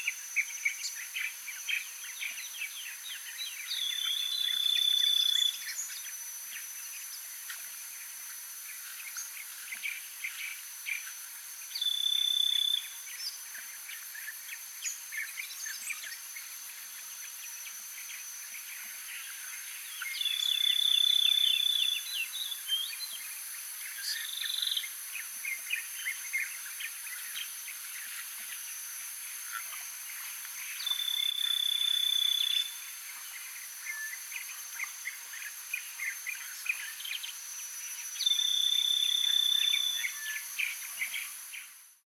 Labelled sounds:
Chestnut-throated Apalis (Apalis porphyrolaema)
- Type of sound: song